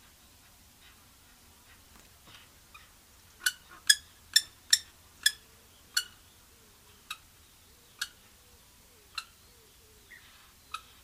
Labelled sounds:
Common Kestrel (Falco tinnunculus)